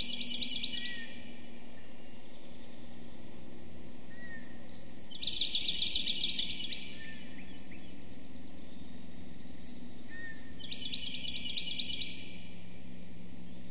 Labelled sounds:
Bachman's Sparrow (Peucaea aestivalis)
- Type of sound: song